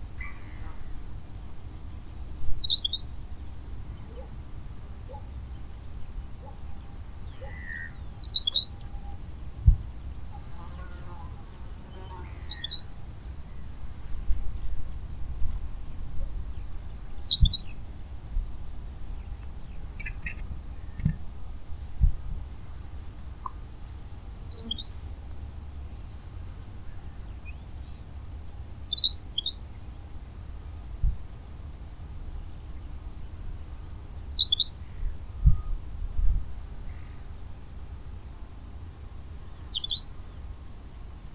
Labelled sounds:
Eurasian Skylark (Alauda arvensis)
- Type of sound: call